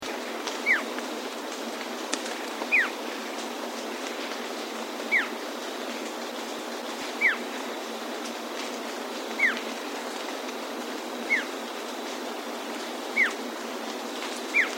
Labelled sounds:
Plain Antvireo (Dysithamnus mentalis)
- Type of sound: call
- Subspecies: tavarae
- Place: La Yunga; on road Vallegrande - Masicurí, Santa Cruz, Bolivia
- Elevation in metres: 1450
- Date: 1996-05-23 9:55
- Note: A party of four. At 1200 m